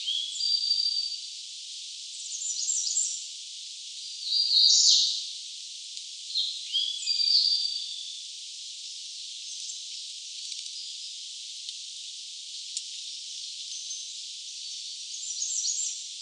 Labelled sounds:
American Redstart (Setophaga ruticilla)
- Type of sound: song
- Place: Tennessee (near Caryville), Campbell County, Tennessee, United States
- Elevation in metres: 950
- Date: 2017-06-24 09:00
- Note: Soft song at ~0:2.0 and ~0:15.0. Mature hardwoods habitat Recording was band-pass filtered to reduce interfering noise and was amplified